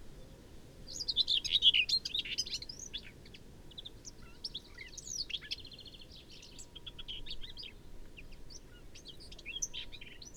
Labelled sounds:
Common Whitethroat (Curruca communis)
- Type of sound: song